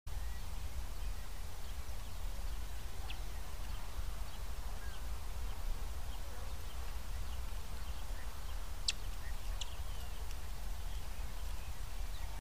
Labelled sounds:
Black-winged Kite (Elanus caeruleus)
- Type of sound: call
- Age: juvenile
- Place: espartinas, sevilla, andalucía, Spain
- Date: 2017-03-18
- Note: Esta pareja de elanios cría en un olivar avandonado cerca del pueblo donde la gente va a pasear y sacar sus mascotas. Los audios se han recogido utilizando pequeñas grabadoras que se colocan cerca del nido y de las atalayas donde los pájaros interactúan y donde el macho ofrece presas a la hembra para alimentar a sus cuatro muy crecidos pollos que están ya a punto de saltar del nido